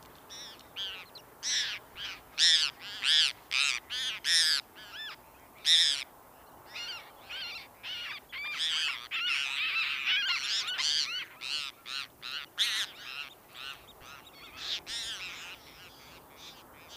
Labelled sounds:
Bonaparte's Gull (Chroicocephalus philadelphia)
- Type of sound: flight call